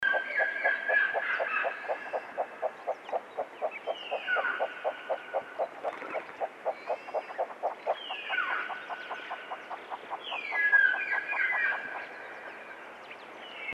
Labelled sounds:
Jackson's Hornbill (Tockus jacksoni)
- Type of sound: song
- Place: Baringo Cliffs, Lake Baringo, Kenya
- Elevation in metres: 1000
- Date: 2018-11-20 06:54